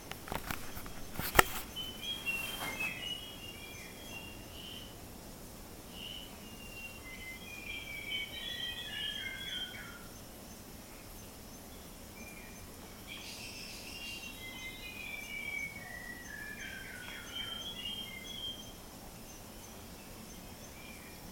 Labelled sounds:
Visayan Shama (Copsychus superciliaris)
- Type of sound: masl approx song
- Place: Sibaliw Research Station Panay, Philippines
- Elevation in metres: 800
- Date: 2018-04-27 05:30